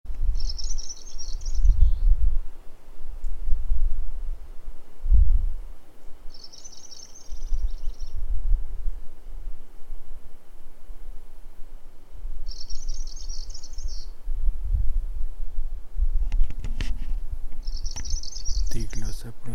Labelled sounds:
Black-throated Flowerpiercer (Diglossa brunneiventris)
- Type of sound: song
- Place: Dusky-starfrontlet Reserve. Urrao. Antioquia, Colombia
- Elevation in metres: 3500
- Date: 2014-02-02 10:30